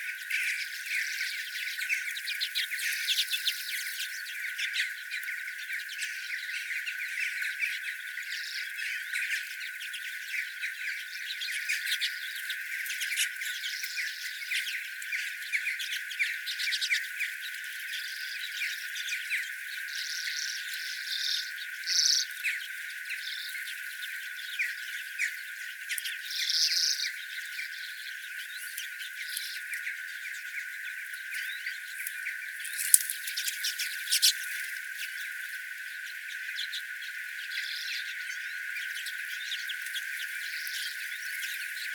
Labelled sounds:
Arctic Redpoll (Acanthis hornemanni)